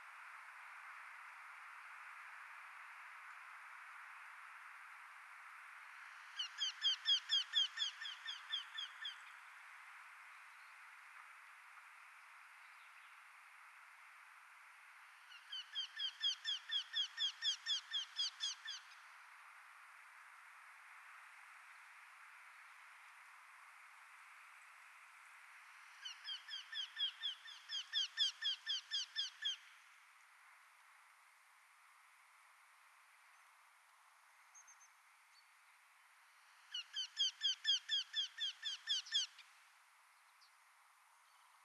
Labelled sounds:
Eurasian Wryneck (Jynx torquilla)
- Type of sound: song